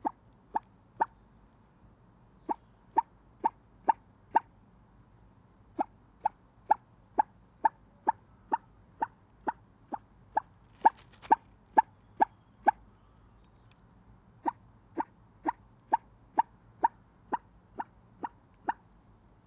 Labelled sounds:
Common Moorhen (Gallinula chloropus)